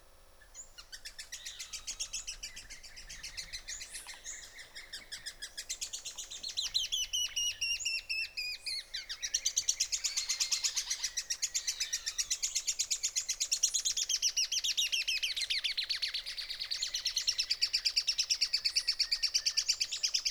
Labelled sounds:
Lesser Woodcreeper (Xiphorhynchus fuscus)
- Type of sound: song
- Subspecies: tenuirostris
- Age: adult
- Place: Serra do Arrepio, Brazil
- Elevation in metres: 950
- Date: 2024-01-02 09:05